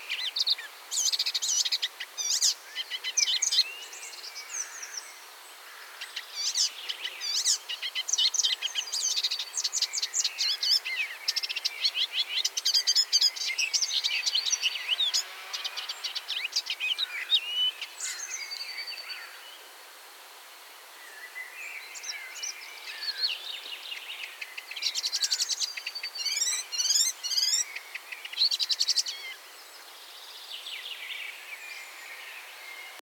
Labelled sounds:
Icterine Warbler (Hippolais icterina)
- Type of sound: song